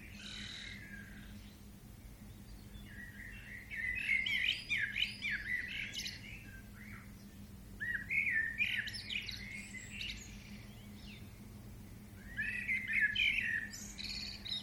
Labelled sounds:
Common Blackbird (Turdus merula)
- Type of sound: song